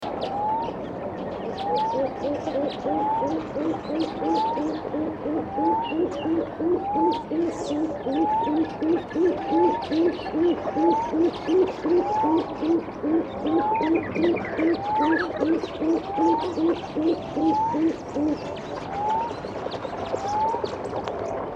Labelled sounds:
Speckled Pigeon (Columba guinea)
- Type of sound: call
- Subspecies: phaeonota
- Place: Wakkerstroom Marsh, Pixley Ka Seme Local Municipality, Eastvaal District Council, Mpumalanga, South Africa
- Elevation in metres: 1800
- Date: 2019-11-05 05:58